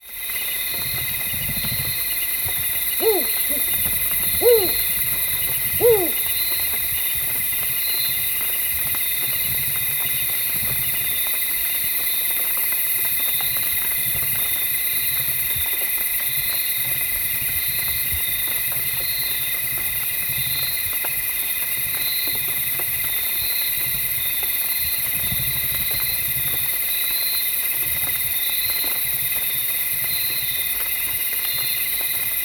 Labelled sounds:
Mottled Owl (Strix virgata)
- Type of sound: song
- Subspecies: virgata
- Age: adult
- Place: Cacique Térama Natural reserve, vereda Térama, El Peñón, Cundinamarca, Colombia
- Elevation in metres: 1500
- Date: 2021-05-10 23:55